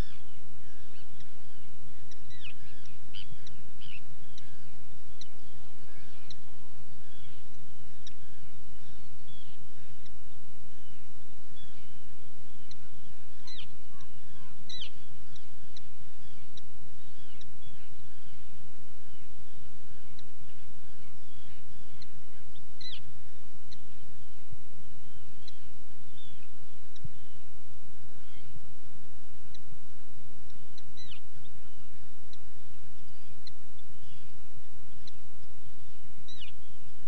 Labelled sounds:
Common Tern (Sterna hirundo)
- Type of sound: flight call